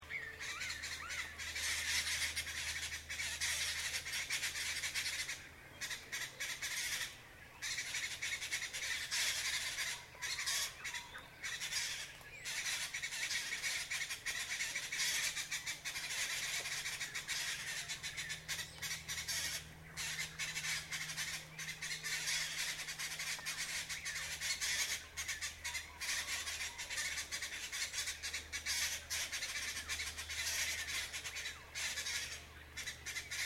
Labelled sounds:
San Blas Jay (Cyanocorax sanblasianus)
- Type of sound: call
- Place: Rancho Primavera, El Tuito, Jalisco, Mexico
- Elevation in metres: 587
- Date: 2010-05-23 7:36
- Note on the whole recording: calls of flock of at least five mobbing juvenile Collared Forest Falcon